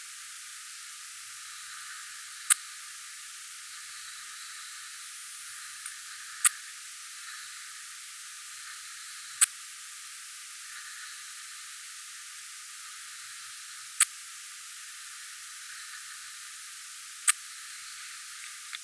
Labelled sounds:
Eupholidoptera krueperi
- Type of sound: calling song